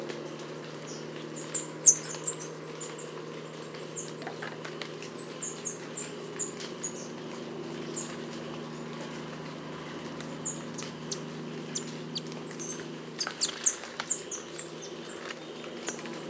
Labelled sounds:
Saffron-crowned Tanager (Tangara xanthocephala)
- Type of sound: call
- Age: adult
- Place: ECOAN Lodge, Abra Patricia, Peru
- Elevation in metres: 2300
- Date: 2022-11-15 08:00